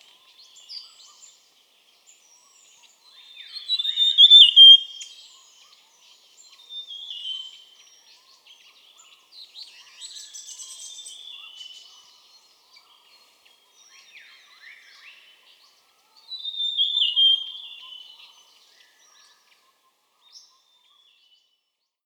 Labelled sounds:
Rufous Sibia (Heterophasia capistrata)